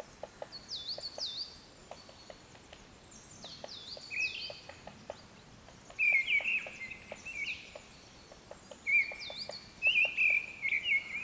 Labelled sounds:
Mistle Thrush (Turdus viscivorus)
- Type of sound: song